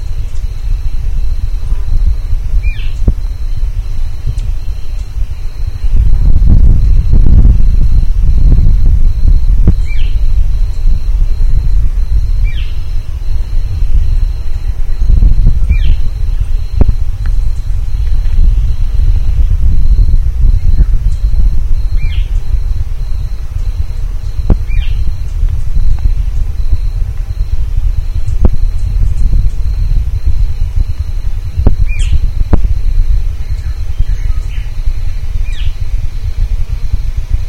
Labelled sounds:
Speckled Tanager (Ixothraupis guttata)
- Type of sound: call